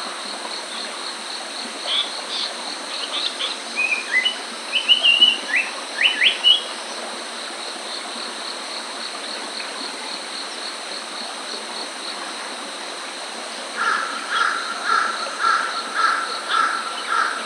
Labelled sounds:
Japanese Paradise Flycatcher (Terpsiphone atrocaudata)
- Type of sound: song